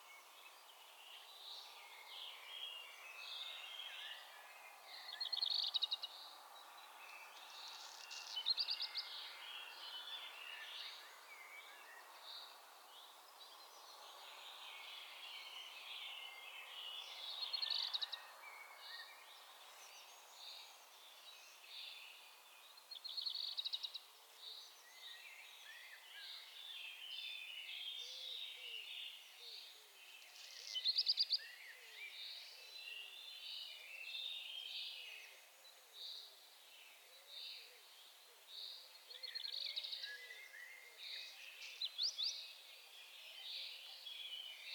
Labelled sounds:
Black Redstart (Phoenicurus ochruros)